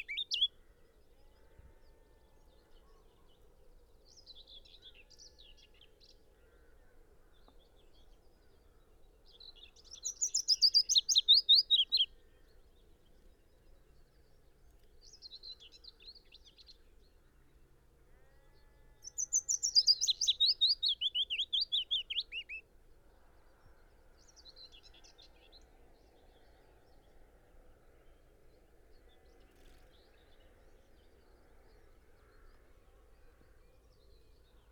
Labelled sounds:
Willow Warbler (Phylloscopus trochilus)
- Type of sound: song